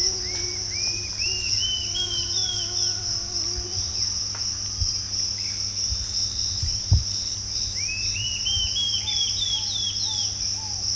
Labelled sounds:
Olivaceous Woodcreeper (Sittasomus griseicapillus)
- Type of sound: song
- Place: Cocha Cashu Biological Station, Manu National Park, Peru
- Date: 2001-09-16
- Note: two songs. Habitat: Evergreen lowland forest, Flood plain forest. Ref: CC8A295